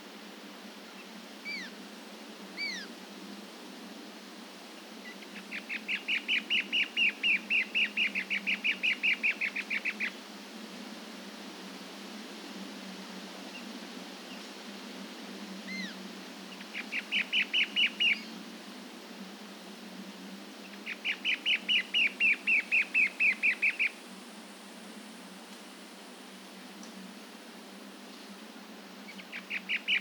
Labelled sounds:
Silvery-flanked Antwren (Myrmotherula luctuosa)